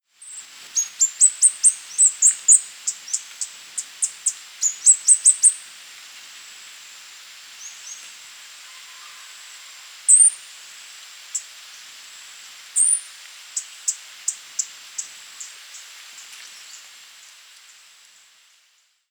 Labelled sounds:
Orange-bellied Flowerpecker (Dicaeum trigonostigma)
- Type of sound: call, song
- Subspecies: xanthopygium
- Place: Kalbario-Patapat Natural Park, Pagudpud, Ilocos Norte, Ilocos Region, Philippines
- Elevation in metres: 200
- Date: 2024-03-26 07:23